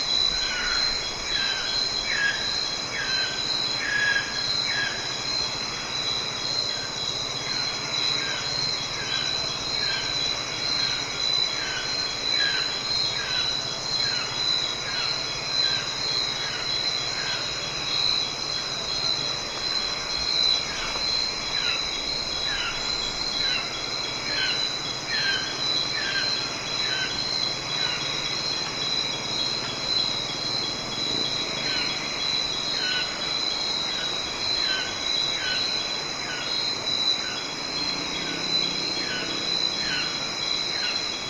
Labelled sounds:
Sulawesi Masked Owl (Tyto rosenbergii)
- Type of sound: call
- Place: Bogani Nani Wartabone National Park, Sulawesi, Indonesia
- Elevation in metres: 360
- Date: 2013-09-23 19:30
- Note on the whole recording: a fair amount of bug noise